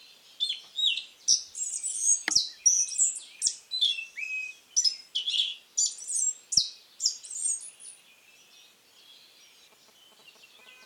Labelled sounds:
Andean Slaty Thrush (Turdus nigriceps)
- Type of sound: call